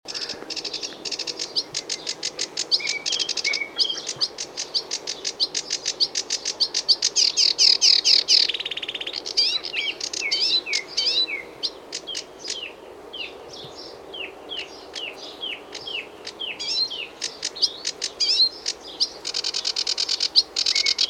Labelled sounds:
Sedge Warbler (Acrocephalus schoenobaenus)
- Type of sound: song
- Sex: male
- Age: adult
- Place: Dunnet, Highland, Scotland, United Kingdom
- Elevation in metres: 60
- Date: 2021-05-30 14:24
- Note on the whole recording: Singing from an overgrown garden